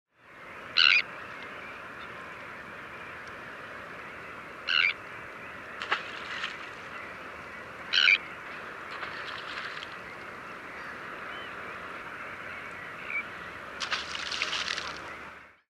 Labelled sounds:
Sandwich Tern (Thalasseus sandvicensis)
- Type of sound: call
- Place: Nummer Een, Zeeland, Netherlands
- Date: 2011-04-16